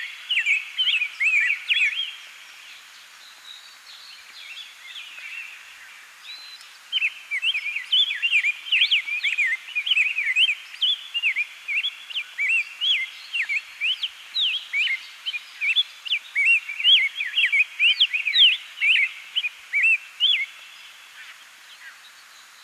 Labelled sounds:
Golden Grosbeak (Pheucticus chrysogaster)
- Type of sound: song